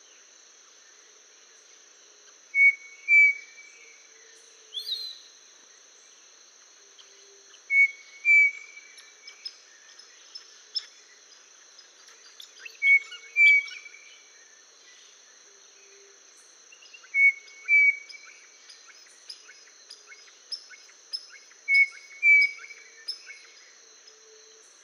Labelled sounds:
Striped Cuckoo (Tapera naevia)
- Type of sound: song